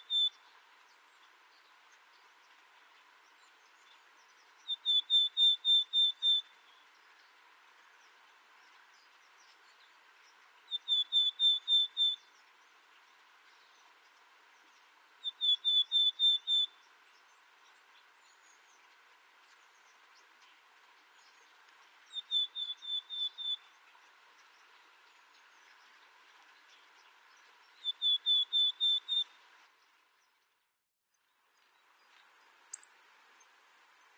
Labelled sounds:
Willow Tit (Poecile montanus)